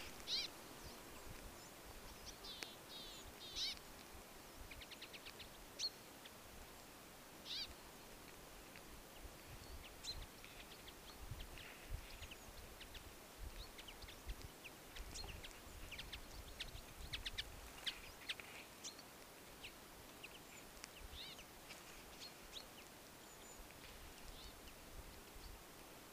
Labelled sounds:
Brambling (Fringilla montifringilla)
- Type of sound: flight call
- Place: Roccabruna, Provincia di Cuneo, Piemonte, Italy
- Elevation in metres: 1700
- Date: 2017-10-15 09:30